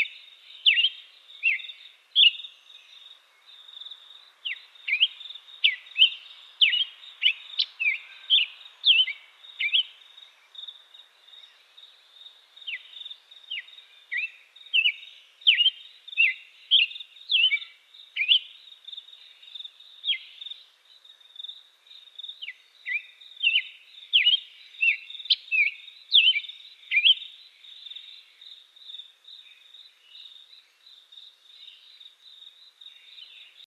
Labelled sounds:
Hepatic Tanager (Piranga hepatica)